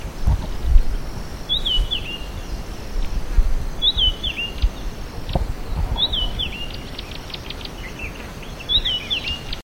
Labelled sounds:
Rufous-naped Lark (Mirafra africana)
- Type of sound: song
- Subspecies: transvaalensis
- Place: Lobatse, South-East, Botswana
- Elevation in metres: 1300
- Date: 2009-11-01 08:00